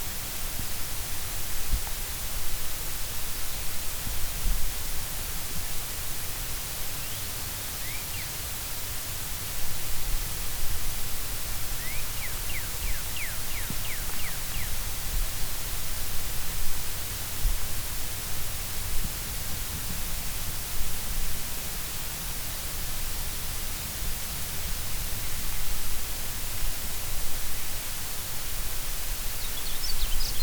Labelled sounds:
Northern Cardinal (Cardinalis cardinalis)
- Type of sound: song